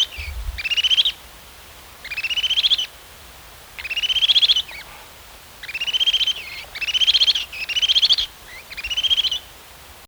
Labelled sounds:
White-chinned Thistletail (Asthenes fuliginosa)
- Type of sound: song